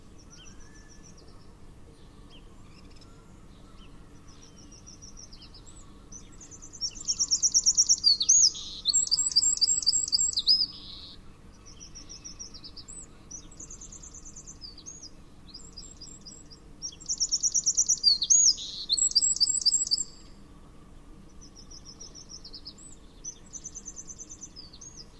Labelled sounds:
Eurasian Wren (Troglodytes troglodytes)
- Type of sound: song
- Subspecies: hebridensis
- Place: Castle Bay, Barra, Outer Hebrides, Scotland, United Kingdom
- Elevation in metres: 20
- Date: 2015-04-16 08:30
- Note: A song duel between two Hebridean Wrens. The rivals seem to be matching songs. For a full discussion of Hebridean Wren vocalisations, see XC347739